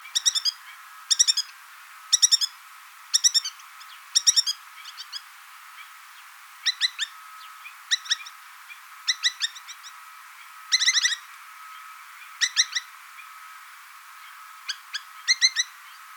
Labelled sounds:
Spur-winged Lapwing (Vanellus spinosus)
- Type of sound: call
- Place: Larnaca Sewage Works, Cyprus
- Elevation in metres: 0
- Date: 2016-07-30 06:54
- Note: calls of adult with pull. nearby, rather general excitement calls, but not alarm calls in real danger situation